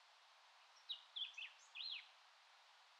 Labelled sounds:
Golden-billed Saltator (Saltator aurantiirostris)
- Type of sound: call
- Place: Las Flores, José Gálvez, Celendín, Cajamarca, Peru
- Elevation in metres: 3046
- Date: 2019-06-30 07:42
- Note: Thesis: Diversity of avifauna of the Humid Montane Scrub of Las Flores, José Gálvez, Celendín, Cajamarca, Peru. Las Flores community, Humid Montane Scrub, Dry season, Clear, seen, naturally vocalized